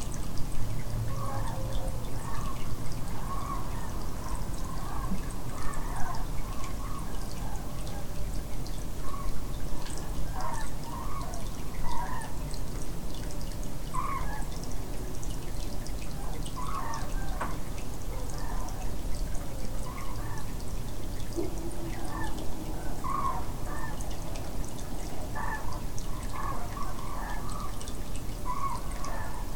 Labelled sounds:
Common Crane (Grus grus)